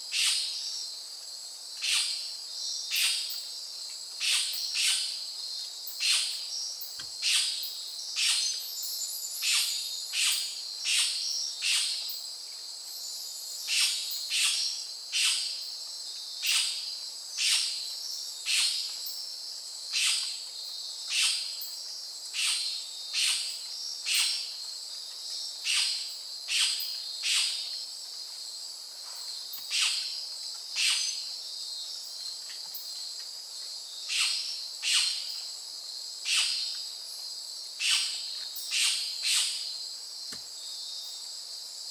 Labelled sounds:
Barred Owlet-nightjar (Aegotheles bennettii)
- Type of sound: Calls